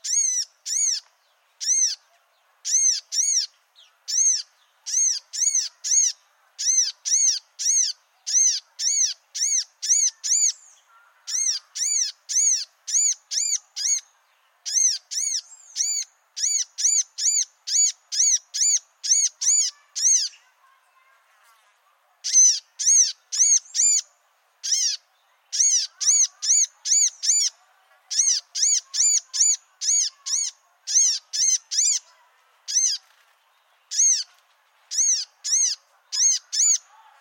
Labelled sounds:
Humblot's Sunbird (Cinnyris humbloti)
- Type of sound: call